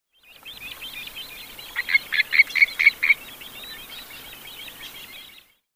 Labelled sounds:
Western Grebe (Aechmophorus occidentalis)
- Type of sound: call
- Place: Otay Lakes, San Diego Co., California, United States
- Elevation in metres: 140
- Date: 2019-07-06 07:18
- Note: at least 1/2 dozen present, not seen calling, begging baby Western Grebes in background